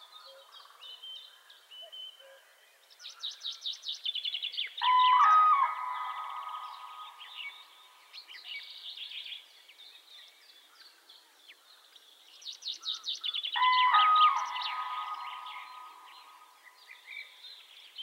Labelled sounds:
Common Crane (Grus grus)
- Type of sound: song